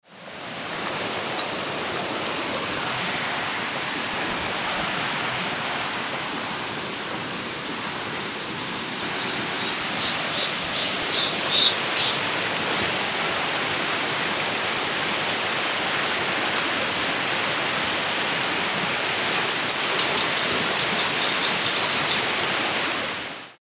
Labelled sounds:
White-capped Dipper (Cinclus leucocephalus)
- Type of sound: call, song
- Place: Nono-Mindo Road, Pichincha, Ecuador
- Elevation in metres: 2300
- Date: 2016-10-24 15:20
- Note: Atrocious recording of one of a pair calling and singing in a small but fast stream. I've heard this song in NW Ecuador a couple of times, but this is the first time I was able to record it. Recording extracted from a video taken with a Canon 7D Mark ii